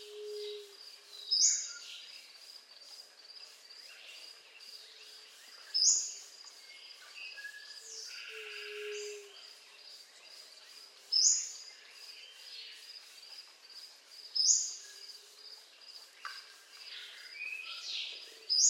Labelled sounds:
Pacific-slope Flycatcher (Empidonax difficilis)
- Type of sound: call